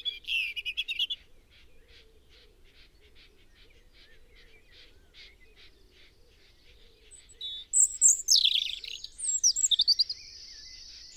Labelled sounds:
European Robin (Erithacus rubecula)
- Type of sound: song